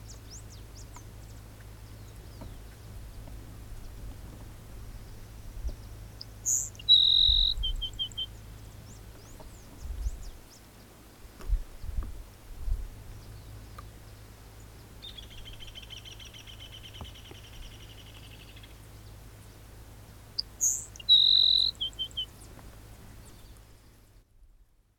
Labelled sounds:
Grassland Sparrow (Ammodramus humeralis)
- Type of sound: song